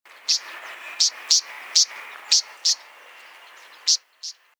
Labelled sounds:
Plain Prinia (Prinia inornata)
- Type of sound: call
- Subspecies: terricolor
- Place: nr Sultanpur, Gurgaon, Haryana, India
- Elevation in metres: 220
- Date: 2014-01-12 08:52
- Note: Different bird to any calling on XC166342. [This seems like an odd vocalisation for this species]